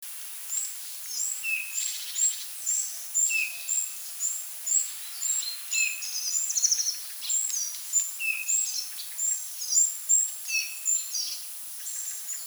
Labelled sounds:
Eurasian Bullfinch (Pyrrhula pyrrhula)
- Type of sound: call, social call
- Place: Hagenheimer Wald, Hofstetten, near Landsberg, Oberbayern, Bayern, Germany
- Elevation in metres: 700
- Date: 2015-08-27 09:09